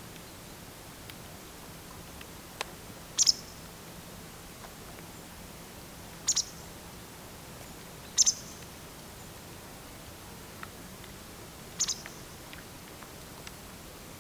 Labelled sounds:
White Wagtail (Motacilla alba)